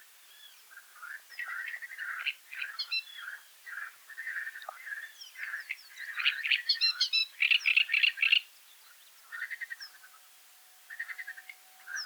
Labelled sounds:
Great Reed Warbler (Acrocephalus arundinaceus)
- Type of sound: song